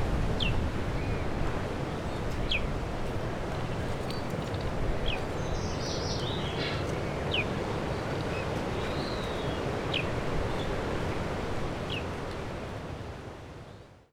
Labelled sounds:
Galapagos Mockingbird (Mimus parvulus)